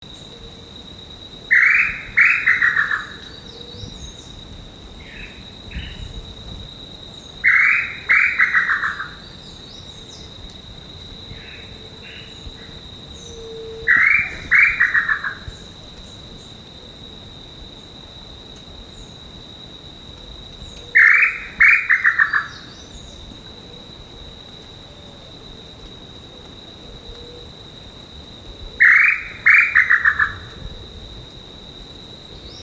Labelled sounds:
Tataupa Tinamou (Crypturellus tataupa)
- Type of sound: Song
- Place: Patrimônio Regina (Fragmento Reginão), Londrina - PR, Brazil
- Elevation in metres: 600
- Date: 2011-05-12 7:50
- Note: Bird was very close